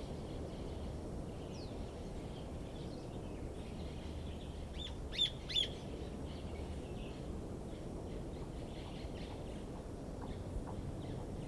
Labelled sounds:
Orange-eyed Thornbird (Phacellodomus erythrophthalmus)
- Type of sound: Song